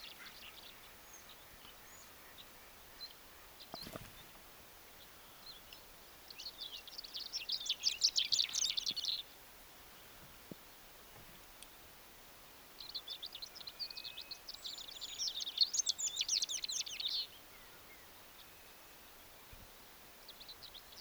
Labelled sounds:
Fawn-colored Lark (Calendulauda africanoides)
- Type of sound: call